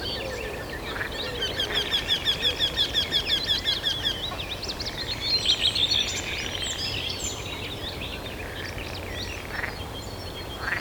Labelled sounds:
Eurasian Wryneck (Jynx torquilla)
- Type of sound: song